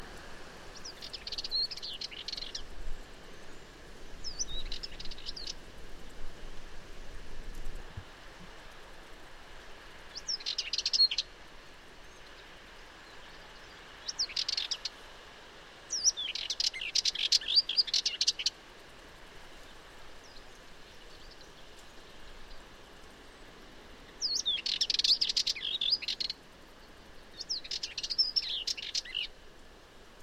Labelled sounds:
Sardinian Warbler (Curruca melanocephala)
- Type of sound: song
- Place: Prieuré de Marcevol, Arboussols, Pyrénées-Orientales, Occitanie, France
- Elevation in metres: 550
- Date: 2017-05-26 09:30